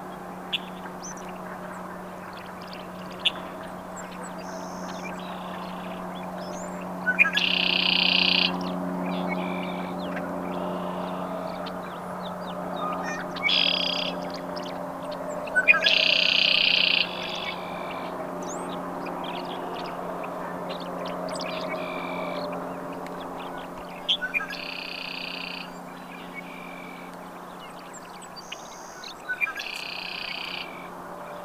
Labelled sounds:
Red-winged Blackbird (Agelaius phoeniceus)